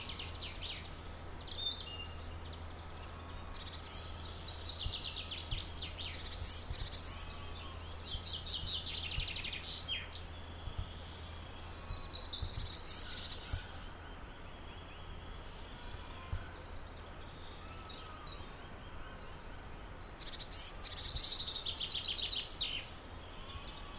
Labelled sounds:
Common Chaffinch (Fringilla coelebs)